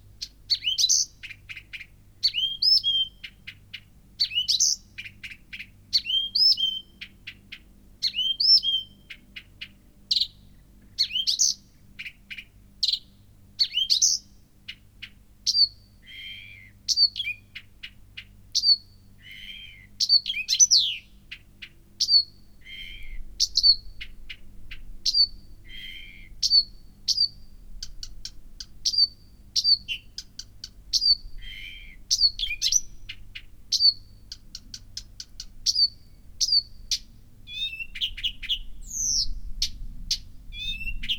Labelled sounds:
Blyth's Reed Warbler (Acrocephalus dumetorum)